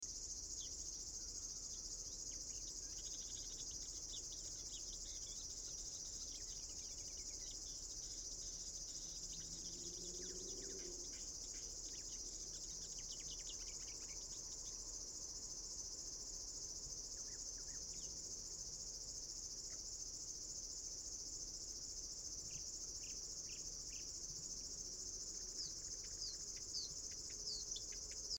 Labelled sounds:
River Warbler (Locustella fluviatilis)
- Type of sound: song
- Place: Tønsberg, Vestfold, Norway
- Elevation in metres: 10
- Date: 2007-06-02 01:30